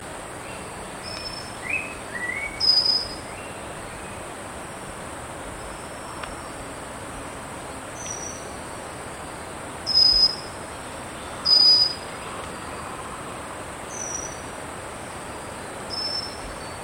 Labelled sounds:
Pygmy Cupwing (Pnoepyga pusilla)
- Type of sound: song
- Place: Java, Cibodas NP, Indonesia
- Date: 1998-06-14